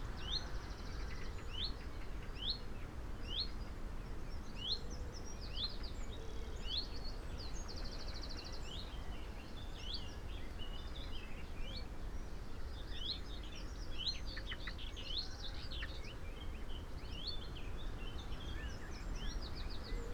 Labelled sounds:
Common Chiffchaff (Phylloscopus collybita)